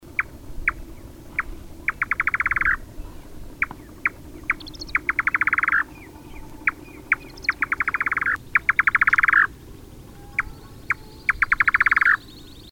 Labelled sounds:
Indian Nightjar (Caprimulgus asiaticus)
- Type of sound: song
- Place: saldi pond amreli gujarat, India
- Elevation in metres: 110
- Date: 2013-03-10 22:00